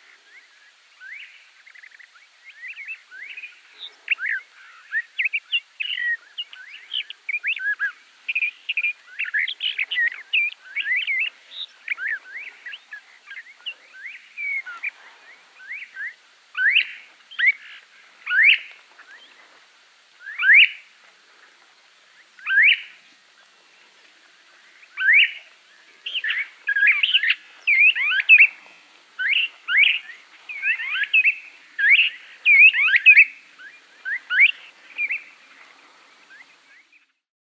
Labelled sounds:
LeConte's Thrasher (Toxostoma lecontei)